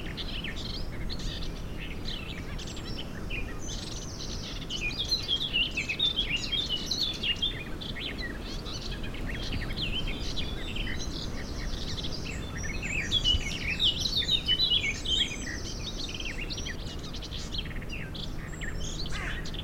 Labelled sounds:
Garden Warbler (Sylvia borin)
- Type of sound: song